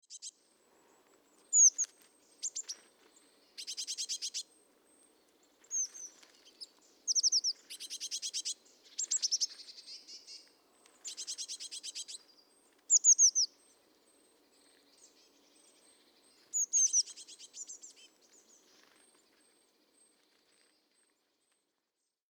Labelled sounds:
Eurasian Blue Tit (Cyanistes caeruleus)
- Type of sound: call
- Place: Hulta hage, Tiveden Västergötland, Sweden
- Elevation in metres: 160
- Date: 2017-03-08 08:33